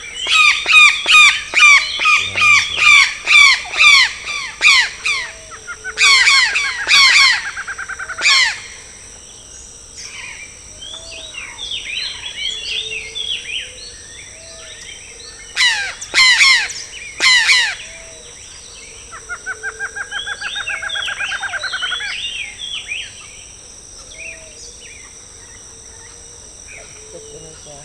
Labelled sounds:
Brown Jay (Psilorhinus morio)
- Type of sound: call
- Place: Pooks Hill Lodge (near Springfield), Cayo District, Belize
- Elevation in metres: 90
- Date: 2023-04-22 07:09